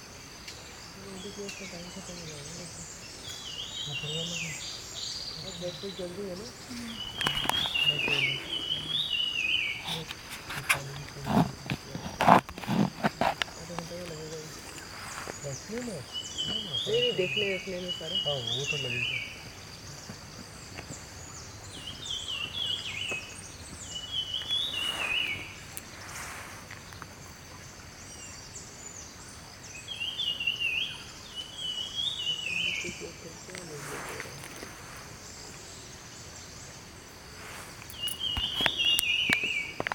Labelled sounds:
Brown-cheeked Fulvetta (Alcippe poioicephala)
- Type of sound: song